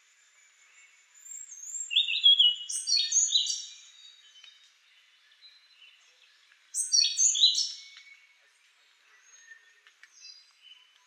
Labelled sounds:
Orange-billed Nightingale-Thrush (Catharus aurantiirostris)
- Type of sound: song